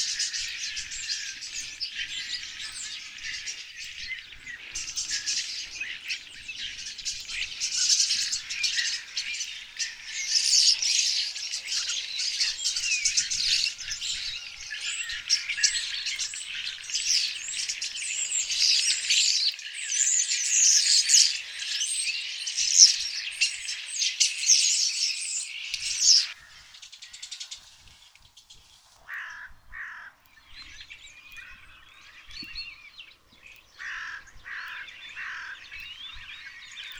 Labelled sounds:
Common Starling (Sturnus vulgaris)